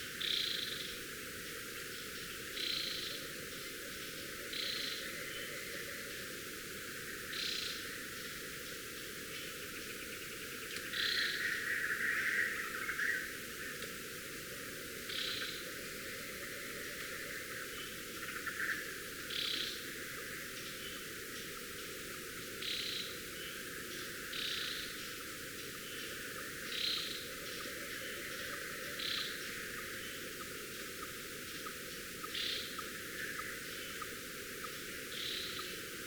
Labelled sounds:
Cinnamon Bracken Warbler (Bradypterus cinnamomeus)
- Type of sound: call